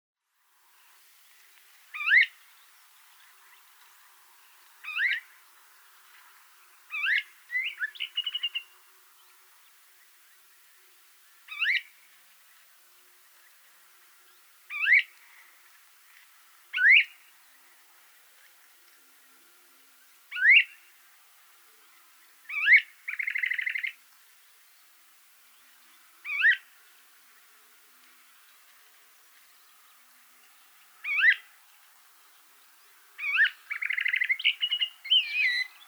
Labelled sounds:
LeConte's Thrasher (Toxostoma lecontei)
- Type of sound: alarm call, call, song
- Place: Clark's Dry Lake, Borrego Springs, San Diego County, California, United States
- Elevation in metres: 180
- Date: 2013-03-22 09:06
- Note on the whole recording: This vocalization happened as the second of two loud off-road motorcycle approached. Perhaps trill call is an alarm call. -see XC141435 for vocalizations before first motorcycle